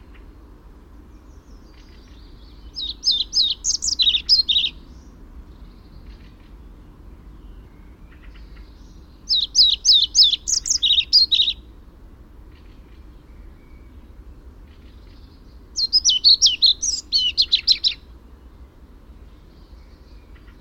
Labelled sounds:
European Pied Flycatcher (Ficedula hypoleuca)
- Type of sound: song